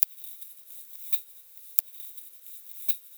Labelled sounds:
Long-tailed Speckled Bush-cricket (Leptophyes laticauda)
- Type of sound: calling song
- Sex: male
- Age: adult
- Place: Calabria, above Trecchina, 17VI2010, loc2, Italy
- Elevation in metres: 425
- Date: 2010-07-04 01:27
- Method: studio recording
- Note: specimen 1